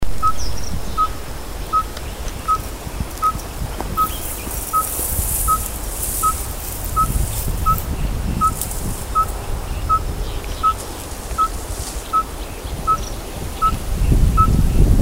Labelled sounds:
Yellow-fronted Tinkerbird (Pogoniulus chrysoconus)
- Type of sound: song
- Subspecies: chrysoconus
- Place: Shai Hills Resource Reserve, Ghana
- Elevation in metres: 200
- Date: 2010-03-02
- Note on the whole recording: Two birds singing back and forth in dry open woodland